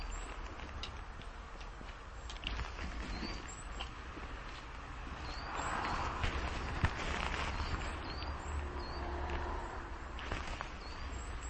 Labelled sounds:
Coal Tit (Periparus ater)
- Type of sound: call
- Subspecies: ater
- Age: adult
- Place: Gmina Kęty (near Kęty), Powiat oświęcimski, Małopolskie, Poland
- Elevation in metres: 280
- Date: 2022-02-12 14:30
- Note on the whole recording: bird was very close, in a garden